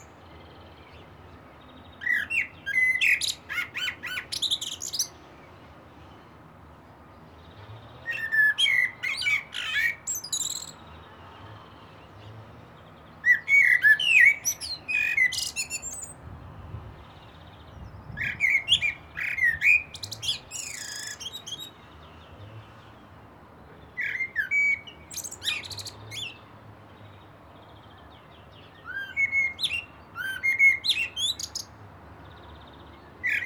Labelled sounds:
Common Blackbird (Turdus merula)